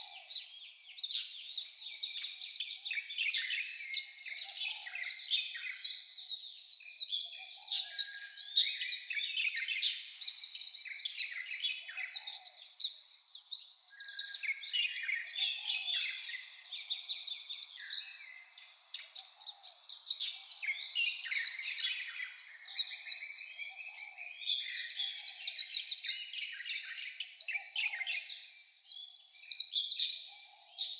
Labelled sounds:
Swinhoe's White-eye (Zosterops simplex)
- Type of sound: dawn song